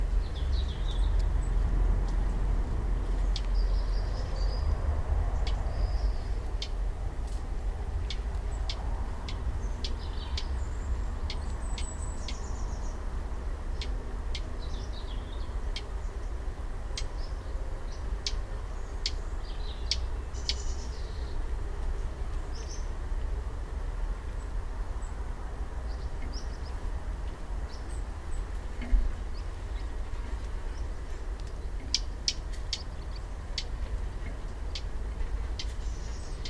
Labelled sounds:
Dusky Warbler (Phylloscopus fuscatus)
- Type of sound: call
- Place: Gâvres, Morbihan, Bretagne, France
- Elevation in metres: 0
- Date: 2020-10-16 11:30